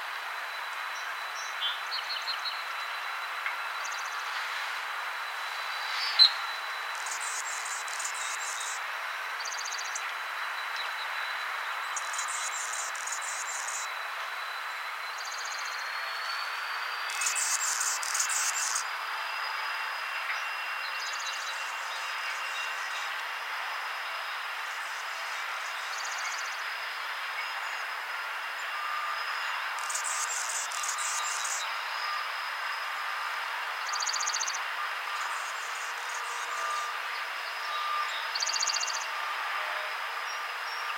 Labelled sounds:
Anna's Hummingbird (Calypte anna)